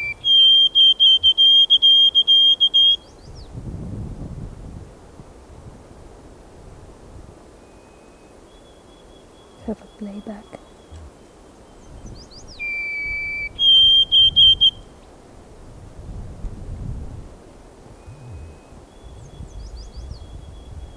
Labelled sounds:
White-throated Sparrow (Zonotrichia albicollis)
- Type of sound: song